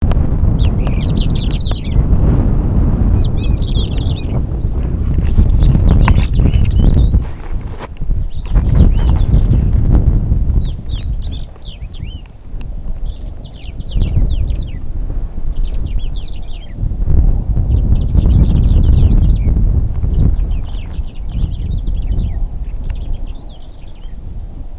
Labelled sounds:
Greater Short-toed Lark (Calandrella brachydactyla)
- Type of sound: song
- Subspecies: longipennis
- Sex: male
- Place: Torebay, Karmakshy District, Kyzylorda Province, Kazakhstan
- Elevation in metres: 100
- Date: 2014-04-30 15:30